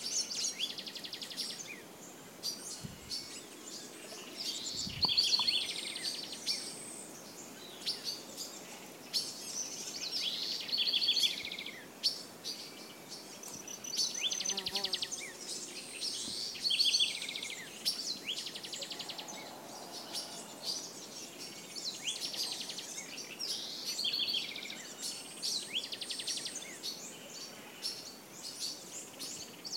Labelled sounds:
House Wren (Troglodytes aedon)
- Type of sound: song